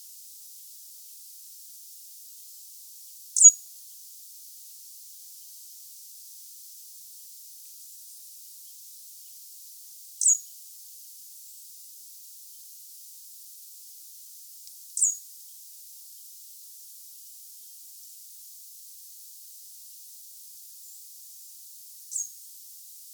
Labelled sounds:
Red Warbler (Cardellina rubra)
- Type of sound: call
- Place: Parque las maravillas, Ciudad de México, Mexico
- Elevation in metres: 3000
- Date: 2020-10-17 07:00